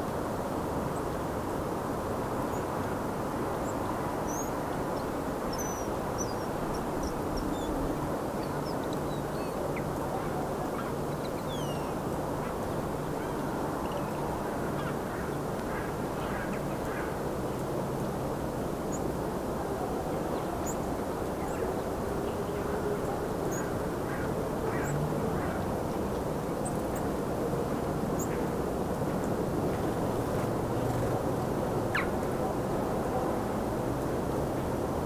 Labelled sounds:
Hawfinch (Coccothraustes coccothraustes)
- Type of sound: quiet song